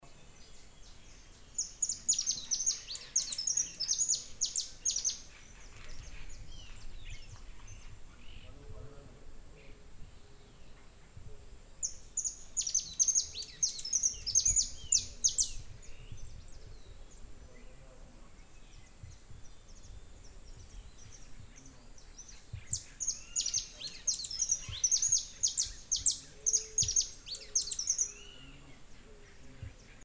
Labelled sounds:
Saffron Finch (Sicalis flaveola)
- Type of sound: song
- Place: Estancia Virocay, Virasoro, Corrientes, Argentina
- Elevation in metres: 200
- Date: 2010-12-15 13:00